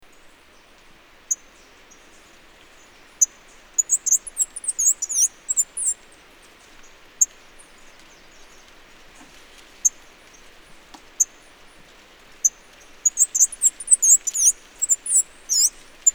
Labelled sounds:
Black-chinned Mountain Tanager (Anisognathus notabilis)
- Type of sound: call, song
- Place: Chical road, Carchi, Ecuador
- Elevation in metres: 2200
- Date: 2011-08-01 10:30
- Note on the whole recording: natural vocalization; song and calls from a bird perched near the top of a tall palm located in the middle of a pasture, near a small forest patch